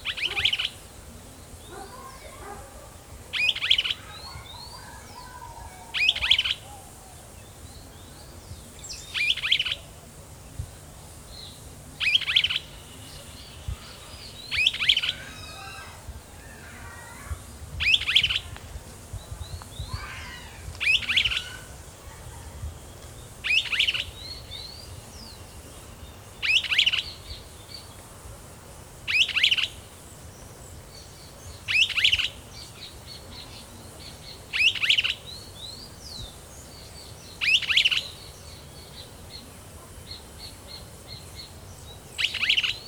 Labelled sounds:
Streaked Flycatcher (Myiodynastes maculatus)
- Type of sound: dawn song